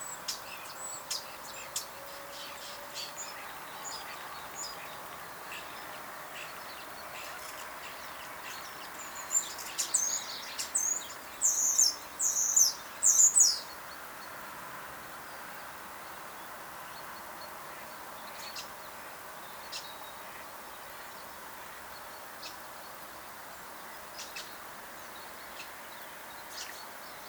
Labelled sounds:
Common Starling (Sturnus vulgaris)